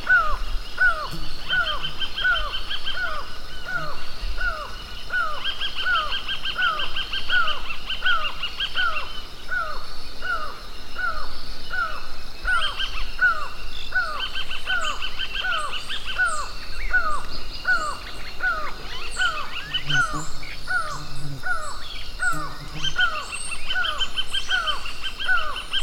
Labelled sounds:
Laughing Falcon (Herpetotheres cachinnans)
- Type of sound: call